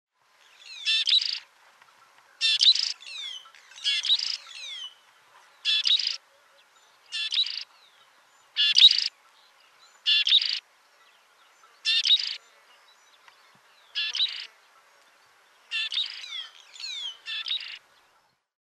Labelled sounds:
Somali Fiscal (Lanius somalicus)
- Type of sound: song
- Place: South of Yabello, Ethiopia
- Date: 2015-12-15 11:00
- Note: ID certainty 90%. Limited white on secondaries, which should exclude Taita Fiscal